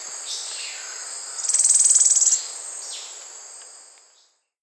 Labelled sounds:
Rufous-backed Stipplethroat (Epinecrophylla haematonota)
- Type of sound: call
- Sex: male
- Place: Parque Nacional Yasuní, Orellana, Ecuador
- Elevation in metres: 240
- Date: 2019-05-31 10:00
- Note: same ind. as XC478369